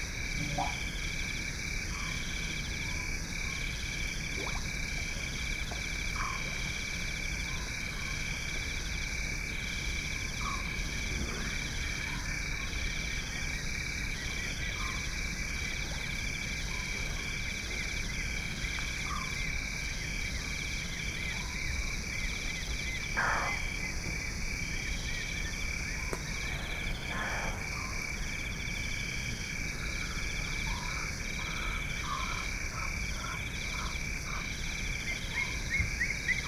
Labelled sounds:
Spotted Thick-knee (Burhinus capensis)
- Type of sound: song